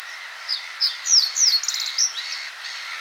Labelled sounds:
Common Reed Bunting (Emberiza schoeniclus)
- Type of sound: song
- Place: Baden-Württemberg (near Oberhausen-Rheinhausen), Karlsruhe, Baden-Württemberg, Germany
- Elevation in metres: 100
- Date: 2017-04-08 10:30